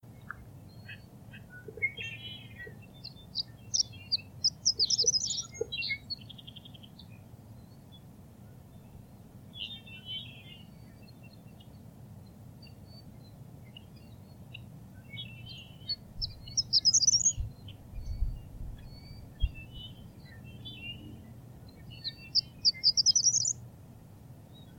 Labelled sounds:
Horned Lark (Eremophila alpestris)
- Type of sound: song
- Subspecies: rubea
- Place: Yolo Bypass Wildlife Area, Yolo County, CA, United States
- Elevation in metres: 0
- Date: 2018-03-10 11:00